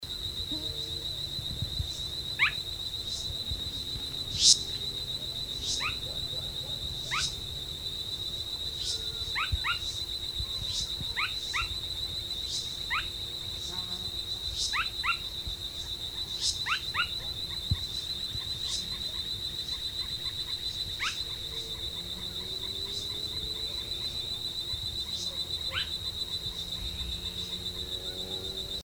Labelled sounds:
Blackish Tapaculo (Scytalopus latrans)
- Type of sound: call
- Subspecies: subcinereus
- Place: Azuay: upper Yunguilla Valley, Ecuador
- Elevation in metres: 1750
- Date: 2010-08-01 18:00
- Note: Semi-humid scrub